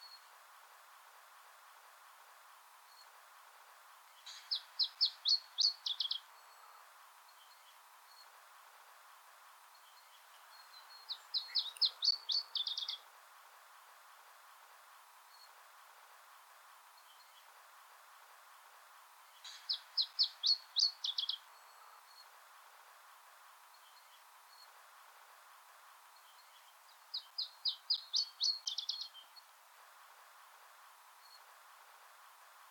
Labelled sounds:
Iberian Chiffchaff (Phylloscopus ibericus)
- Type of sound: song
- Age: adult
- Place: Kraków, Kraków, Małopolskie, Poland
- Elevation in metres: 200
- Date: 2023-04-18 13:30